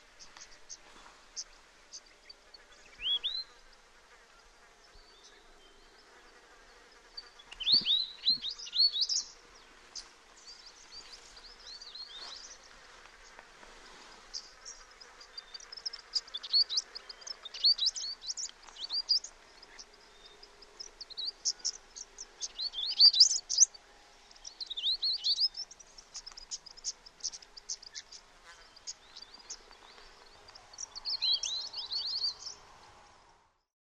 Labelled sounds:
Weebill (Smicrornis brevirostris)
- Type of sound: call